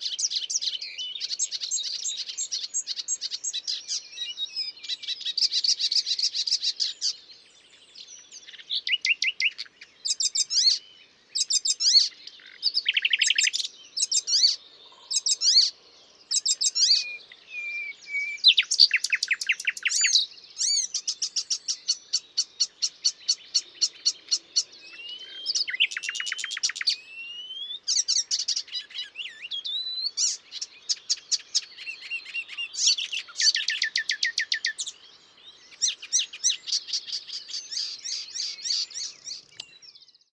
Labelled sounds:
Icterine Warbler (Hippolais icterina)
- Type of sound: song